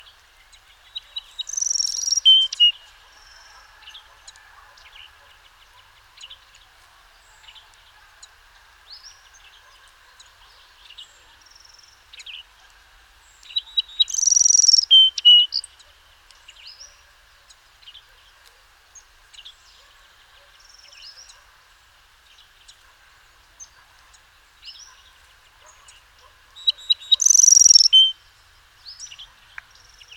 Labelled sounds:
Song Sparrow (Melospiza melodia)
- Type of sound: song
- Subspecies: mexicana
- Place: MX Distrito federal la Loma baja, Mexico
- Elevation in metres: 2400
- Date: 2019-03-17 09:00